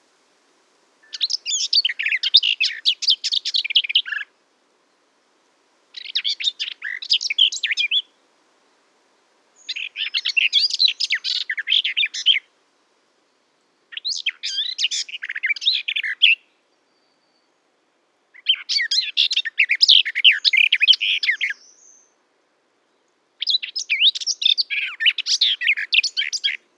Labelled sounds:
Garden Warbler (Sylvia borin)
- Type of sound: song